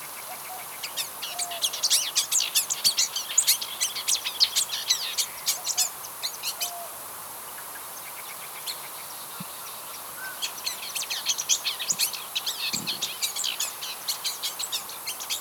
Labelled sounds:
Bell's Vireo (Vireo bellii)